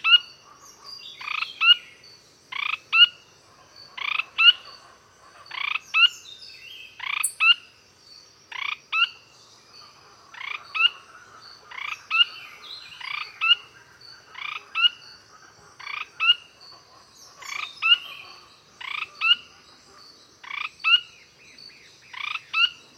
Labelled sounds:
Chestnut-throated Spinetail (Synallaxis cherriei)
- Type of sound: song